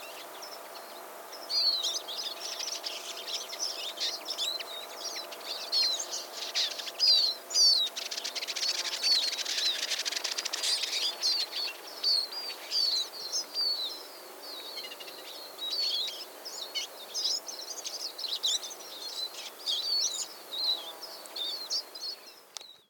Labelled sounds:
Eurasian Siskin (Spinus spinus)
- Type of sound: call
- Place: Habkern BE, Switzerland
- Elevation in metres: 1500
- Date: 2021-07-21 07:00